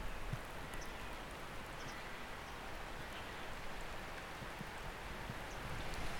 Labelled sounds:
Grey Wagtail (Motacilla cinerea)
- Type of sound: call, flight call
- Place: Kinloch, Isle of Rum, Scotland, United Kingdom
- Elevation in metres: 10
- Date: 2021-04-05 09:14